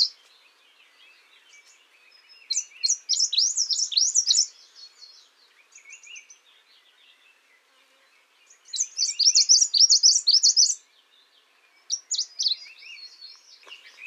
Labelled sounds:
Hartert's Leaf Warbler (Phylloscopus goodsoni)
- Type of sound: song